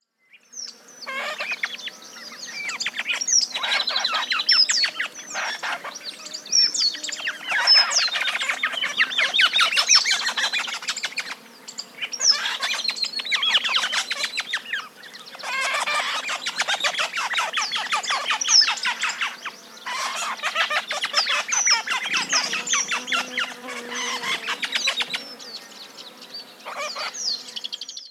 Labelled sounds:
Chestnut-crowned Babbler (Pomatostomus ruficeps)
- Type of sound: call
- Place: Gluepot, South Australia, Australia
- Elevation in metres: 70
- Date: 2016-08-31 08:30